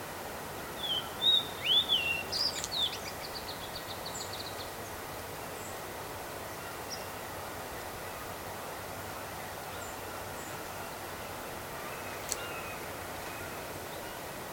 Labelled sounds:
Red Fox Sparrow (Passerella iliaca)
- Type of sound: song
- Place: Hawk Rise Sanctuary (near Linden), Union County, New Jersey, United States
- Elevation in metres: 0
- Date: 2020-11-19 07:00